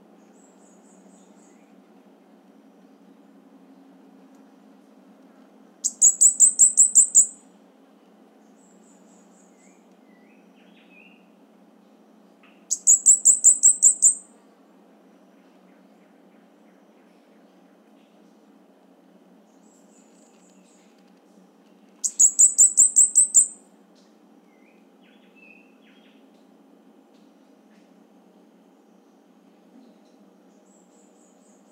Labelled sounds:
Orange-bellied Flowerpecker (Dicaeum trigonostigma)
- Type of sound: song